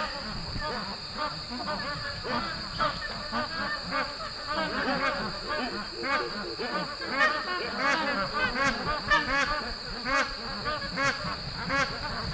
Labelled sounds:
Magpie Goose (Anseranas semipalmata)
- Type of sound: call